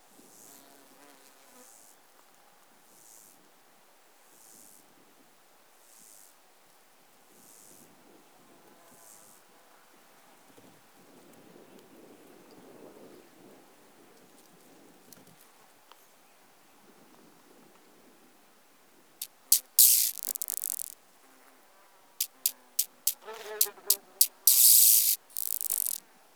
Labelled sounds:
Iberian Banded Grasshopper (Arcyptera tornosi)
- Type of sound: calling song